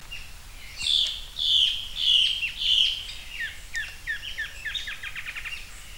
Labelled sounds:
Black-billed Scythebill (Campylorhamphus falcularius)